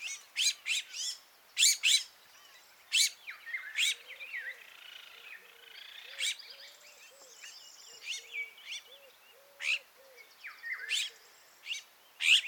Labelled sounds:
Iberian Magpie (Cyanopica cooki)